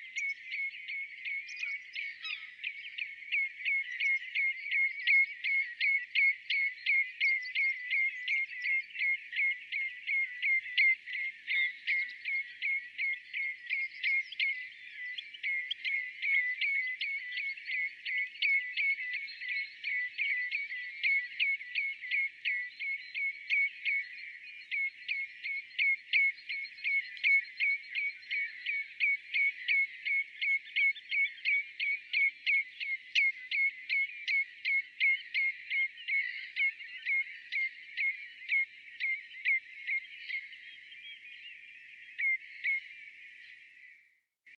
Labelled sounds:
Common Redshank (Tringa totanus)
- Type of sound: song